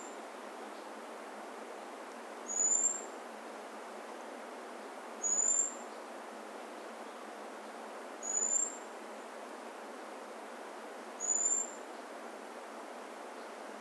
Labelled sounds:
Wrenthrush (Zeledonia coronata)
- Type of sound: call